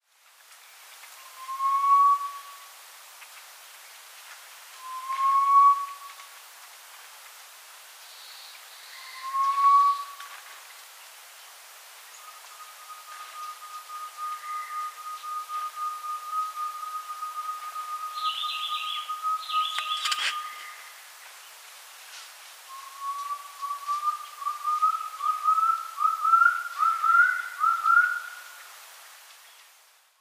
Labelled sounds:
Hill Partridge (Arborophila torqueola)
- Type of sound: song
- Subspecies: torqueola
- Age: adult
- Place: Mount Victoria, Myanmar
- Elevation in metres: 2800
- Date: 2012-12-10 10:30